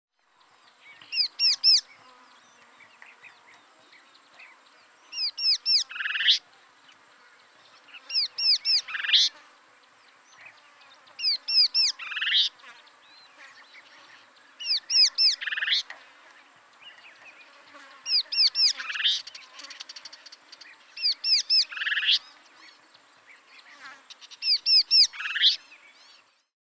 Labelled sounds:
Rattling Cisticola (Cisticola chiniana)
- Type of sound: song
- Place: Mutulanganga area, Southern province, Zambia
- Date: 2017-12-05 16:30